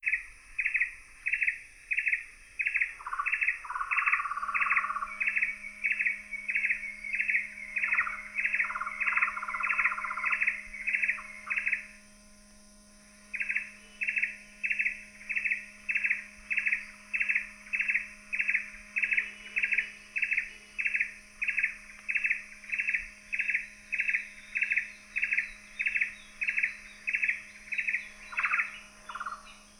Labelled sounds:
Yellow-eared Barbet (Psilopogon australis)
- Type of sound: song
- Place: Gunung Ijen, Indonesia
- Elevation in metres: 1200
- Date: 2016-11-05 08:00